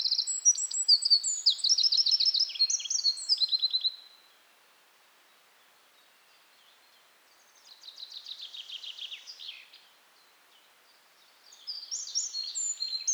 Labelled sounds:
Eurasian Wren (Troglodytes troglodytes)
- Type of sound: song